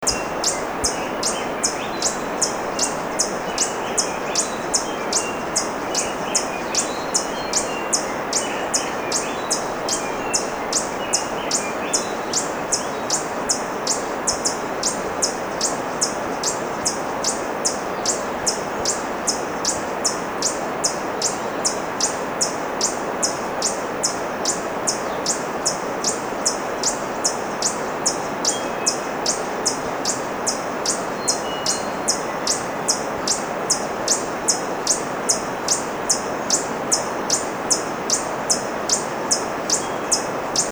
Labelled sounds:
Mexican Violetear (Colibri thalassinus)
- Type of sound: Song
- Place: Upper Savegre River Valley, San Jose, Costa Rica
- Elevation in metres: 2200
- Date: 2012-01-24